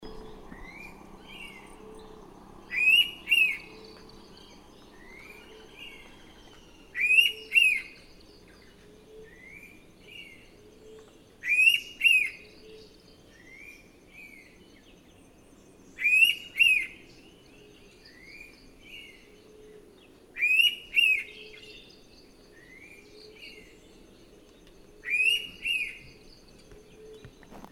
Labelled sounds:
Indian Pitta (Pitta brachyura)
- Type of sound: call, song
- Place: Pale-Velsao, Goa, India
- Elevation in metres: 10
- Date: 2015-07-04 07:30
- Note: two birds were cross-calling